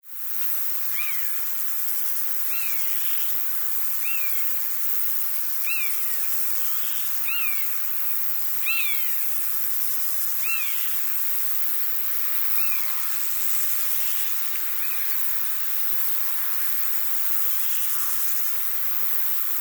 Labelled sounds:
Common Buzzard (Buteo buteo)
- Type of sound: flight call
- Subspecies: buteo
- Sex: male
- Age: adult
- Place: Gmina Baranów (near Baranów), powiat grodziski, Mazowieckie, Poland
- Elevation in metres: 90
- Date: 2021-07-25 14:00